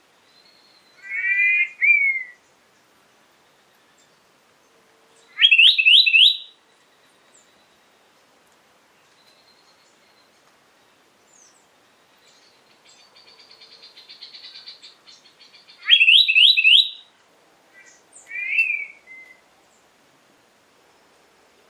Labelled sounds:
Helmeted Manakin (Antilophia galeata)
- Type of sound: call, song
- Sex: male
- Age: adult
- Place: Cristianópolis, Fazenda Marco Polo - Goiás, Brazil
- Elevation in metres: 800
- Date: 2022-07-08 17:00